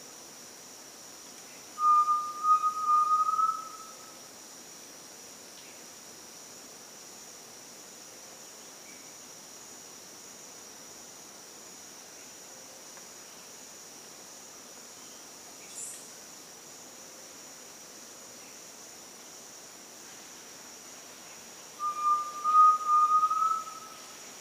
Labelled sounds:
Undulated Tinamou (Crypturellus undulatus)
- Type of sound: song
- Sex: male
- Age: adult
- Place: Rey Zamuro, San Martín, Meta, Colombia
- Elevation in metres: 260
- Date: 2022-03-15 15:02